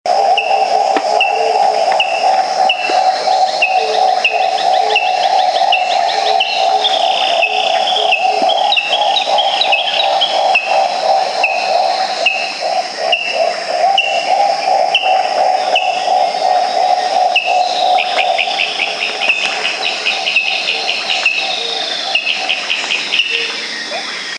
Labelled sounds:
Olive Sunbird (Cyanomitra olivacea)
- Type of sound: call
- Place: Obudu Cattle Ranch Nature Reserve, Cross River., Nigeria
- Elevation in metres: 1600
- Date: 2015-04-11 08:40